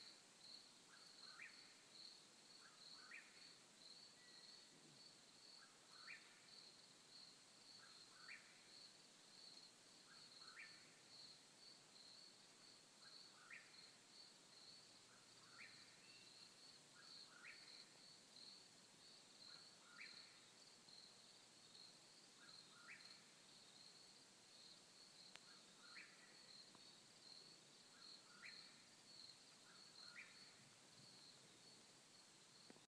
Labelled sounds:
Mexican Whip-poor-will (Antrostomus arizonae)
- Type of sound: song